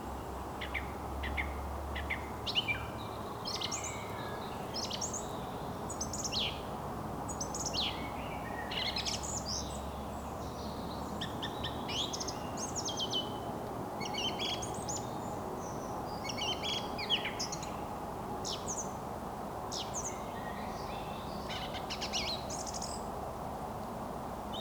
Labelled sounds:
Song Thrush (Turdus philomelos)
- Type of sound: song